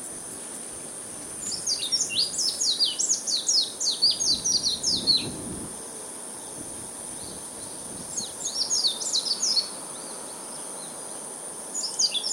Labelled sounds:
Lowland White-eye (Zosterops meyeni)
- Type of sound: song